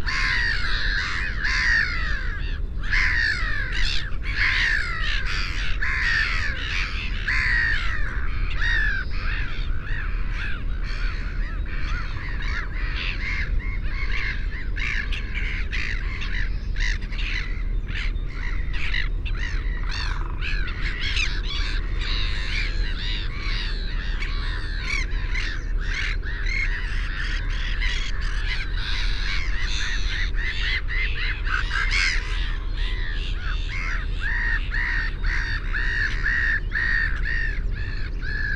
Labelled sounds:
Black-headed Gull (Chroicocephalus ridibundus)